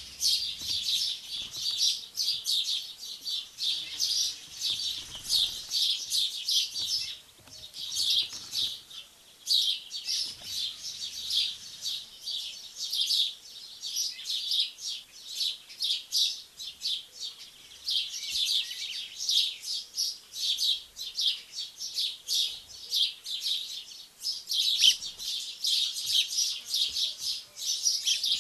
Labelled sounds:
House Sparrow (Passer domesticus)